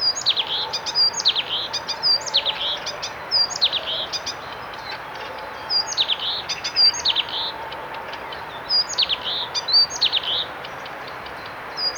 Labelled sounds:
Blyth's Reed Warbler (Acrocephalus dumetorum)
- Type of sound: song